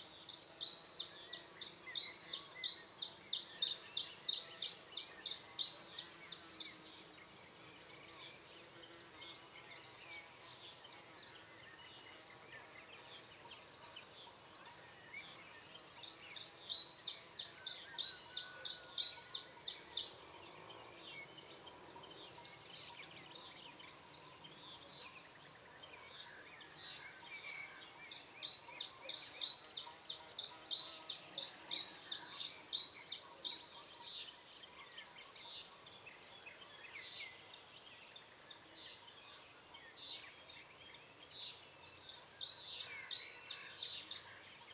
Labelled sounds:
Common Chiffchaff (Phylloscopus collybita)
- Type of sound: song